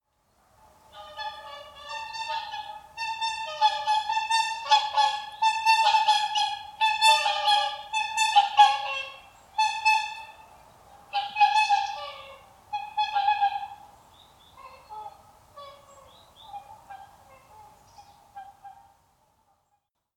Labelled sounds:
Whooper Swan (Cygnus cygnus)
- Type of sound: flight call
- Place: Umeå stad, Västerbottens län, Sweden
- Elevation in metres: 10
- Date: 2020-03-26 07:00